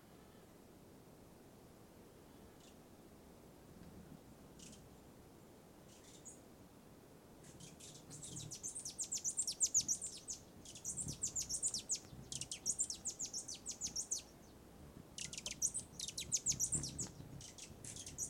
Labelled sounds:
Tyrian Metaltail (Metallura tyrianthina)
- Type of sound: song